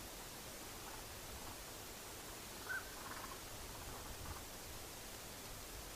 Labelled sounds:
Northern Pintail (Anas acuta)
- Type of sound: nocturnal flight call
- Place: Pléhédel, Côtes-d'Armor, Bretagne, France
- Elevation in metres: 90
- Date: 2021-04-27 03:30